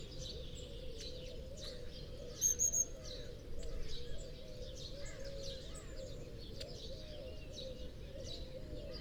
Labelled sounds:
Long-tailed Tit (Aegithalos caudatus)
- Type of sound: call
- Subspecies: rosaceus
- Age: adult
- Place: Ryedale District (near Helperthorpe), North Yorkshire, England, United Kingdom
- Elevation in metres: 80
- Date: 2020-03-15 06:21
- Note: Long-tailed tit call ... parabolic dpa 4060s to MIxPre3 ... not filtered ... background noise